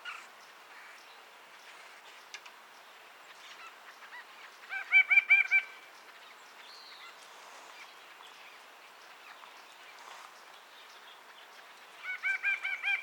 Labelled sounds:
White-breasted Nuthatch (Sitta carolinensis)